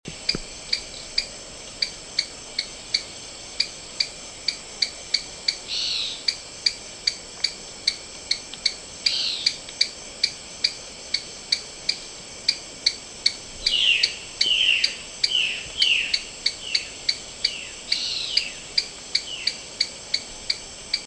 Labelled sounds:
White-eyed Tody-Tyrant (Hemitriccus zosterops)
- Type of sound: call
- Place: Bosque Camino Chagra II / Comunidad Guacamayo - Araracuara / Solano, Caqueta, Colombia
- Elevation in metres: 130
- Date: 2022-02-19 06:30